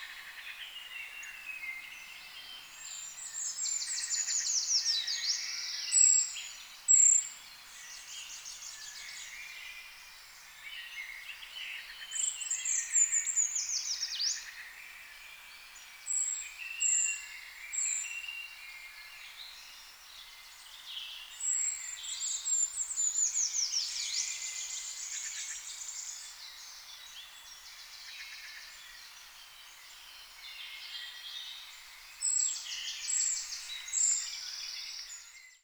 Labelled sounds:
Eurasian Treecreeper (Certhia familiaris)
- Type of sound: dawn song